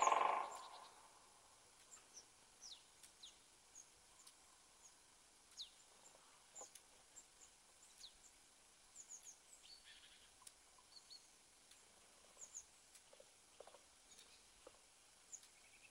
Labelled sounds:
Great Spotted Woodpecker (Dendrocopos major)